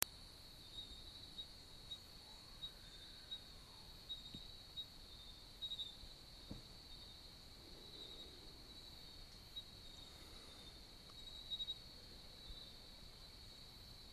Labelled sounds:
Wattled Guan (Aburria aburri)
- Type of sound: song
- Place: Santa Cecilia, Serrania de San Lucas, Colombia
- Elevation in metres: 1550
- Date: 2010-01-07 05:30
- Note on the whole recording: In primary forest. Bird not seen but species confirmed at nearby localities